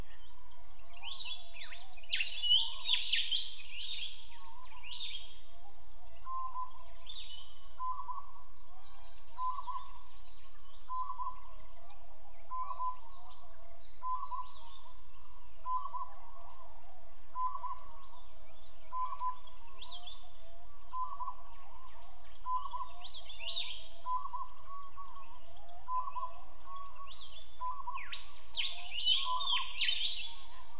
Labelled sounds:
Rufous Whistler (Pachycephala rufiventris)
- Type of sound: song
- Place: NBF04, Kakadu, West Arnhem Shire, Northern Territory, Australia
- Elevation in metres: 40
- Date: 2018-04-19 6:50
- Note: 2 song bouts at 0:02 and 0:28 secs